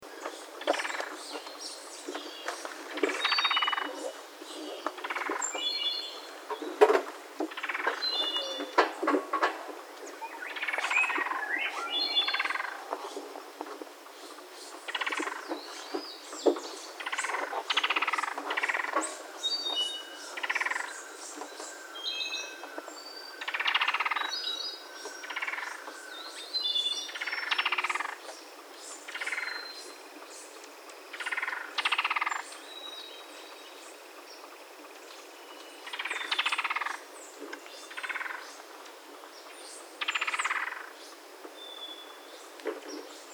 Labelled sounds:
Slaty Spinetail (Synallaxis brachyura)
- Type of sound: song
- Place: Distrito Metropolitano de Quito, Pichincha, Ecuador
- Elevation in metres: 1900
- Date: 2014-07-08 09:30